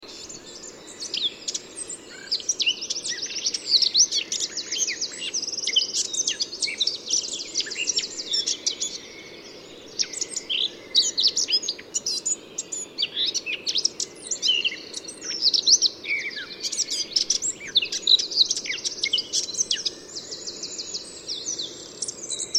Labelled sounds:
Garden Warbler (Sylvia borin)
- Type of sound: song
- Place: Chamrousse, Isère, Auvergne-Rhône-Alpes, France
- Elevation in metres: 1600
- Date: 2019-06-10 06:00